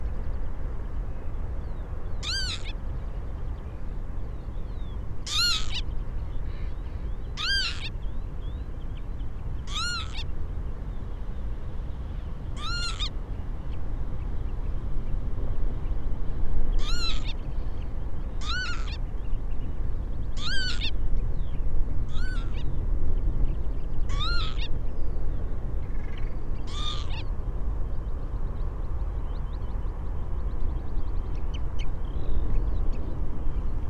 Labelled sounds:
Northern Lapwing (Vanellus vanellus)
- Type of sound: flight call
- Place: Tory Island, County Donegal, County Donegal, Ireland
- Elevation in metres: 10
- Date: 2021-06-05 13:00